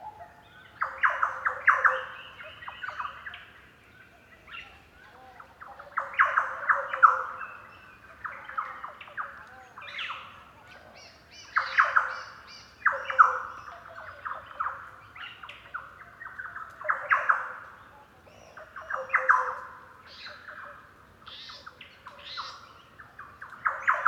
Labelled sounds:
Green Oriole (Oriolus flavocinctus)
- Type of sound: song